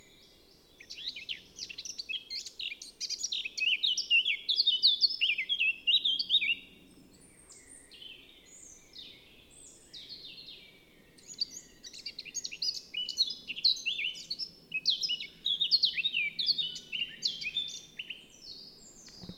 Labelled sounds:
Eurasian Blackcap (Sylvia atricapilla)
- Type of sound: imitation, song
- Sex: male
- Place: Bernissart, Hainaut, Wallonie, Belgium
- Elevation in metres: 30
- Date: 2020-05-29 10:00
- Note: same bird as XC573582 ? EM172 + ZOOM H5 (Sound Trap)